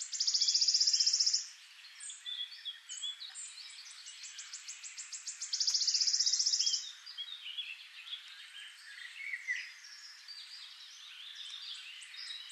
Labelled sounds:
Wood Warbler (Phylloscopus sibilatrix)
- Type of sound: song